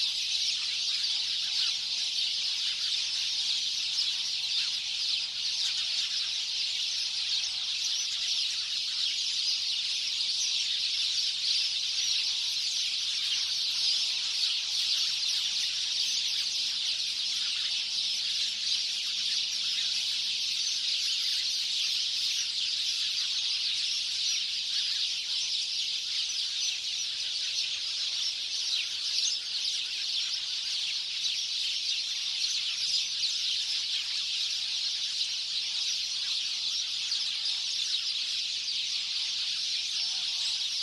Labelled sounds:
Spanish Sparrow (Passer hispaniolensis)